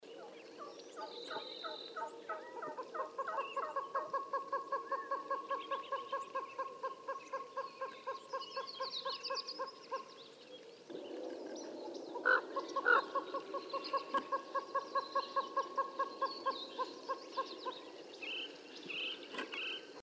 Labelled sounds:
Greater Roadrunner (Geococcyx californianus)
- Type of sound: female song or bark series
- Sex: female
- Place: San Bernardino National Wildlife Refuge, Cochise County, Arizona, United States
- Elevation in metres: 1100
- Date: 2019-03-23 06:59
- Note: attributed to females only?; Pieplow: "bark series"; interval shortened; another, much longer recording, is XC463262